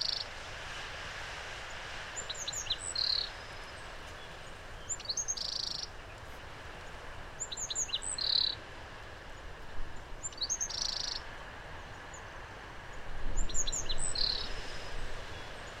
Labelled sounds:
Black-throated Sparrow (Amphispiza bilineata)
- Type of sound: song